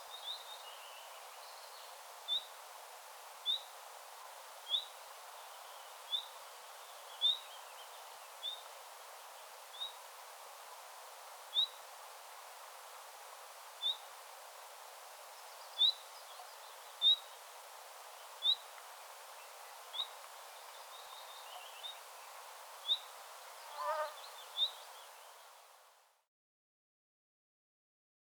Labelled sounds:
Common Nightingale (Luscinia megarhynchos)
- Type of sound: song